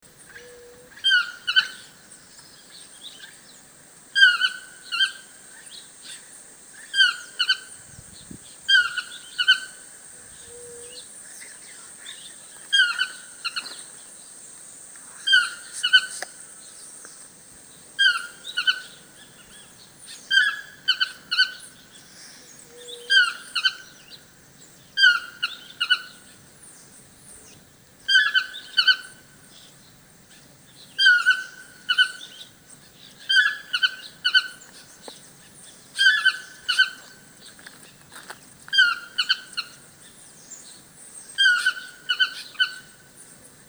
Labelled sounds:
Yellow-throated Toucan (Ramphastos ambiguus)
- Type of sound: song
- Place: Bahía Drake (near Rancho Quemado), Provincia de Puntarenas, Costa Rica
- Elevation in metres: 40
- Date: 2016-01-11 12:00